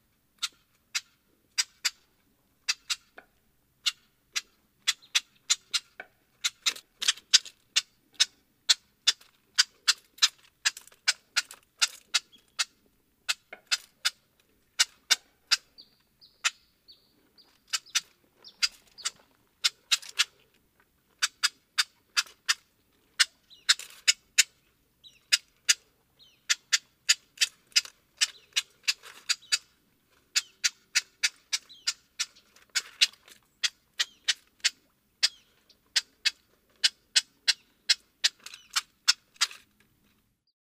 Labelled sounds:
Marsh Wren (Cistothorus palustris)
- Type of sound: call